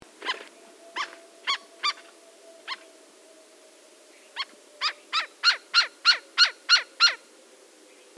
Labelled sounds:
Gila Woodpecker (Melanerpes uropygialis)
- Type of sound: call
- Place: Guadalupe Canyon, Hidalgo Co., New Mexico, United States
- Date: 2009-02-15 07:00